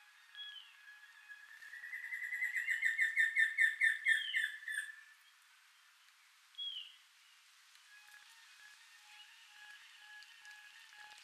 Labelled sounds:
Buff-throated Woodcreeper (Xiphorhynchus guttatus)